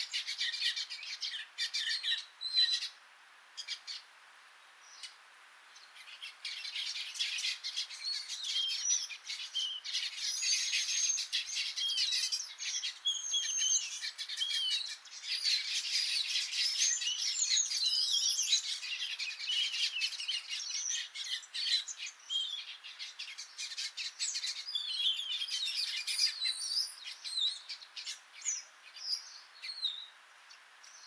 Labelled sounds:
Red-billed Quelea (Quelea quelea)